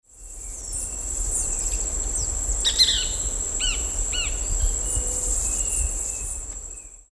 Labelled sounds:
Grey-capped Flycatcher (Myiozetetes granadensis)
- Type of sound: call, calls
- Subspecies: occidentalis
- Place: Esmeraldas: Playa de Oro, village and vicinity, Río Santiago, Ecuador
- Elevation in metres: 60
- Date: 1996-06-21